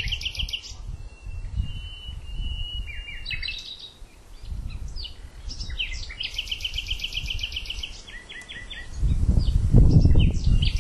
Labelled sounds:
Common Nightingale (Luscinia megarhynchos)
- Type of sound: song